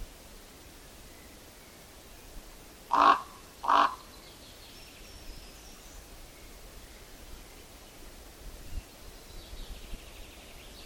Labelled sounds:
Northern Raven (Corvus corax)
- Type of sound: call